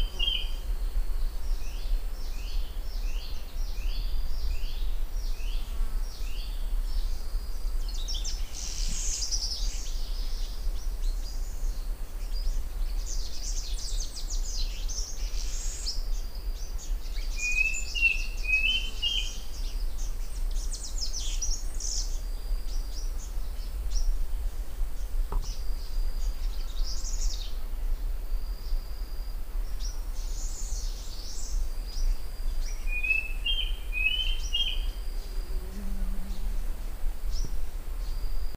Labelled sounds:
Klaas's Cuckoo (Chrysococcyx klaas)
- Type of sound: song